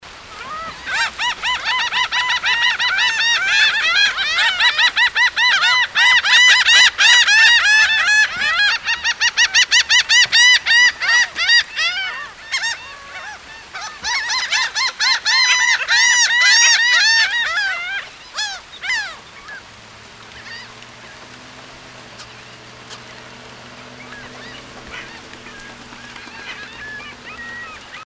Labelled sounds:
Laughing Gull (Leucophaeus atricilla)
- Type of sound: call
- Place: Fred Howard Park, Tarpon Springs, Pinellas, Florida, United States
- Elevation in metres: 0
- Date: 2013-04-05 08:30
- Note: Several birds in a mixed flock of Black Skimmers and shorebirds